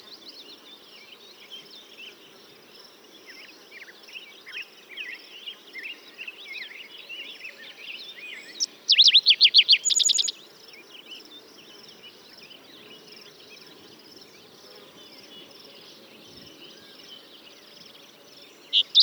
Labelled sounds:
Green-tailed Towhee (Pipilo chlorurus)
- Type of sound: song